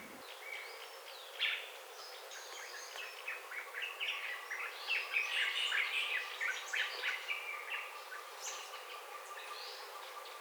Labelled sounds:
Yellow-whiskered Greenbul (Eurillas latirostris)
- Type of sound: song